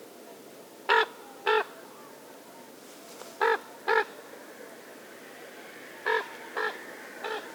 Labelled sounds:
Northern Raven (Corvus corax)
- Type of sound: flight call
- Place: Greifswald, Mecklenburg-Vorpommern, Riemserort, Germany
- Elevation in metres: 0
- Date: 2020-12-21 14:57